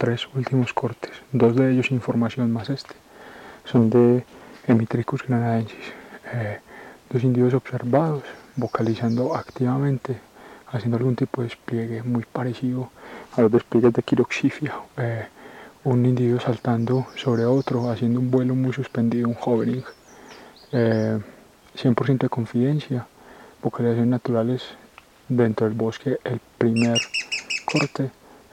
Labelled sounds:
Black-throated Tody-Tyrant (Hemitriccus granadensis)
- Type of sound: song